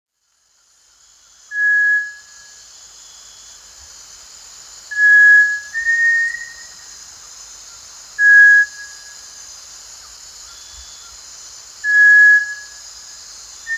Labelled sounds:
Cinereous Tinamou (Crypturellus cinereus)
- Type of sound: song
- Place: Madre Selva, Loreto, Peru
- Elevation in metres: 100